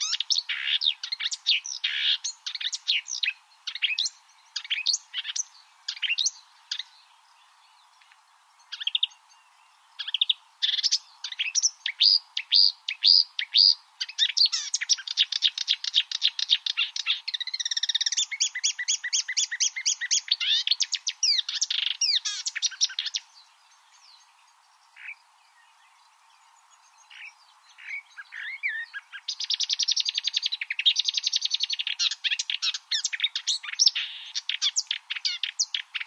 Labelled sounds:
Marsh Warbler (Acrocephalus palustris)
- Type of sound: song